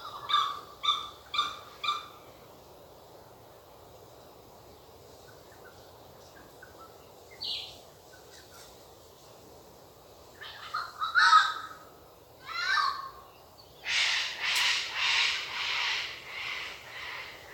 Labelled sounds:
Orange-footed Scrubfowl (Megapodius reinwardt)
- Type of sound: duet